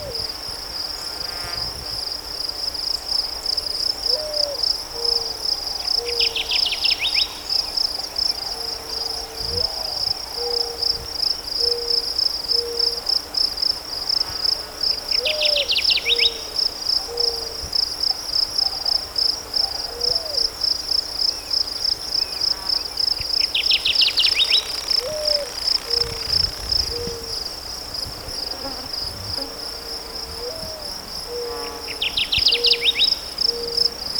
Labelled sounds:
Kirtland's Warbler (Setophaga kirtlandii)
- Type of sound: song